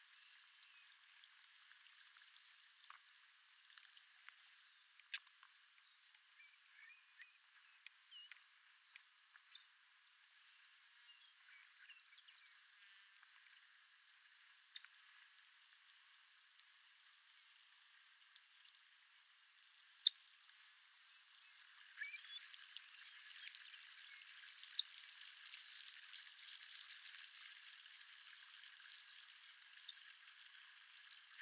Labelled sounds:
Red-winged Blackbird (Agelaius phoeniceus)